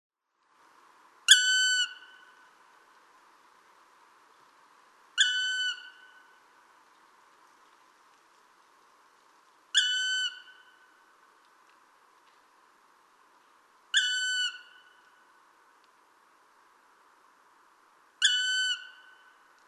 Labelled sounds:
Black Woodpecker (Dryocopus martius)
- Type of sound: song
- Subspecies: martius
- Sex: female
- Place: Gmina Sztabin (near Wilkownia), augustowski, podlaskie, Poland
- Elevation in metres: 130
- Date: 2018-03-25 16:00